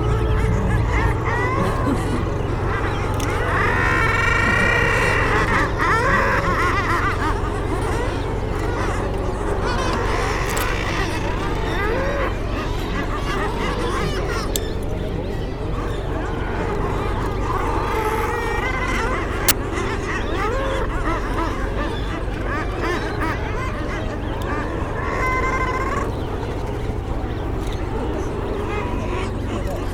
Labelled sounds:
Common Murre (Uria aalge)